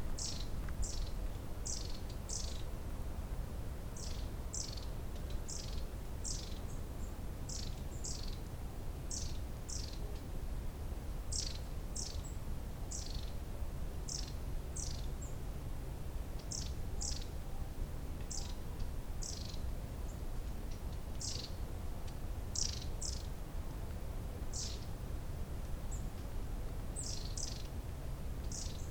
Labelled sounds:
Long-tailed Tit (Aegithalos caudatus)
- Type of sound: call